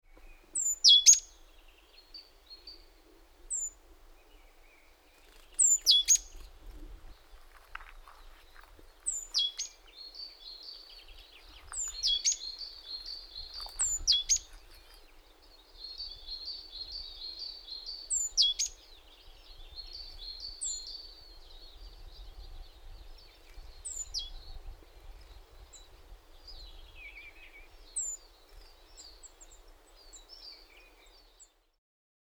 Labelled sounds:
Great Tit (Parus major)
- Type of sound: call
- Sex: male
- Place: Gmina Lipowiec Kościelny, mławski, mazowieckie, Poland
- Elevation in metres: 160
- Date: 2017-03-24 09:30